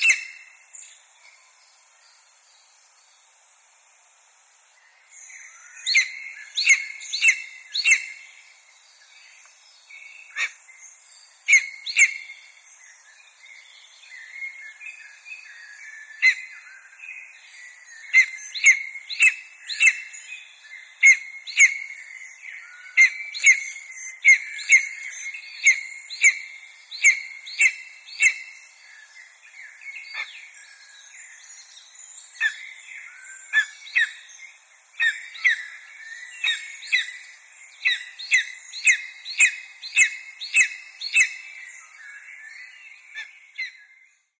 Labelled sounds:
Lesser Spotted Eagle (Clanga pomarina)
- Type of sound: call